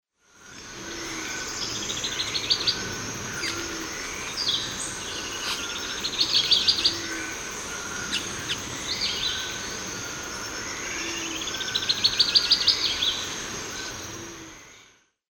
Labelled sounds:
Wedge-billed Woodcreeper (Glyphorynchus spirurus)
- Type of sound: song
- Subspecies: subrufescens
- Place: Santo Domingo: 'Tinalandia', Ecuador
- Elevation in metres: 850